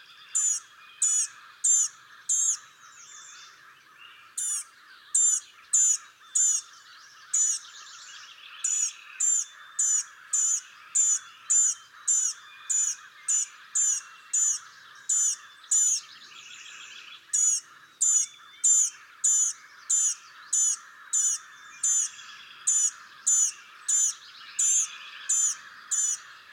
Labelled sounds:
Blue-grey Gnatcatcher (Polioptila caerulea)
- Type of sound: call